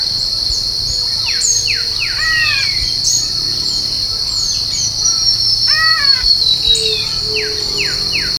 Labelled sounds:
White-rimmed Warbler (Myiothlypis leucoblephara)
- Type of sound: song
- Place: Carlos Pellegrini, Corrientes, Argentina
- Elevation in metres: 70
- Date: 2017-03-30 07:00